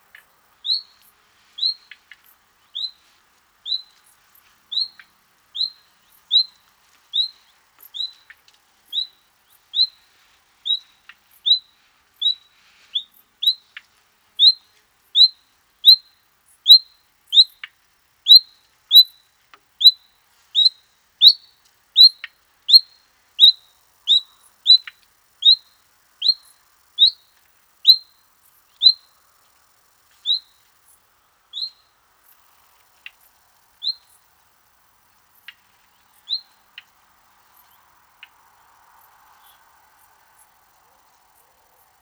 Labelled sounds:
Common Nightingale (Luscinia megarhynchos)
- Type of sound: alarm call, call
- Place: Héliport CROSS Gris Nez (near Audinghen), Pas-de-Calais, Hauts-de-France, France
- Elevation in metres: 50
- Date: 2023-09-08 09:00